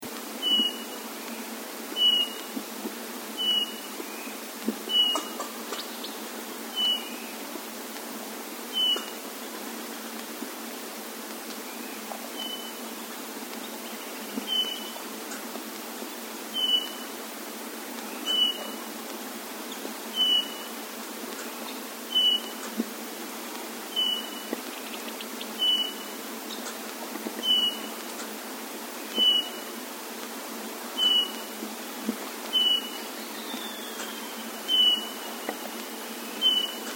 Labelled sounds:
Blue-naped Chlorophonia (Chlorophonia cyanea)
- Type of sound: call
- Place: San Lorenzo; on road Vallegrande - Masicurí, Santa Cruz, Bolivia
- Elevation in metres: 2300
- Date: 1996-09-06 9:08
- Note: Certainty: 90%. Not seen. At 2300 m